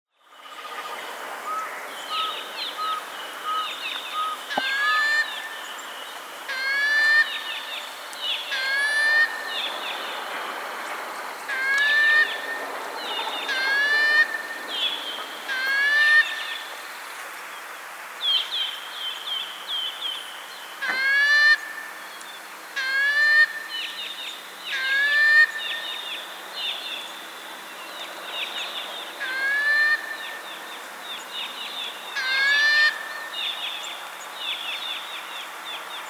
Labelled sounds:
Hooded Mountain Toucan (Andigena cucullata)
- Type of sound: call
- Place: Presa Corani, KM65 Villa Tunari road, dpto. Cochabamba, Bolivia
- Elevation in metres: 3200
- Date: 2016-09-14 08:30
- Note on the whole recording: Long call from one of two birds in response to playback on slope near treeline in stunted woodland